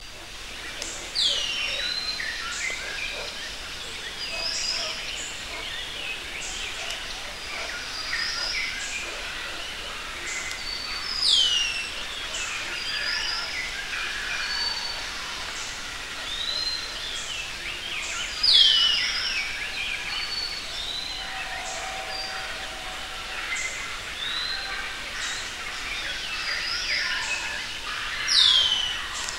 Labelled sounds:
Rose-throated Becard (Pachyramphus aglaiae)
- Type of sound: call
- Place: Bonampak, Chiapas, Mexico
- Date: 2003-04-10 08:30
- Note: ID certainty 100%. (Archiv. tape 163 side B track 26 seq. A)